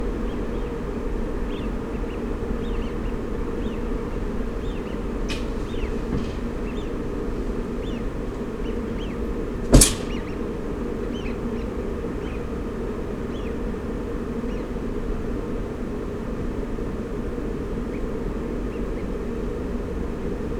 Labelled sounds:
Eurasian Wigeon (Mareca penelope)
- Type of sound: flight call, nocturnal flight call
- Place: Great Britain (near Winchester), Hampshire, England, United Kingdom
- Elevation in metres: 40
- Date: 2020-10-08 20:22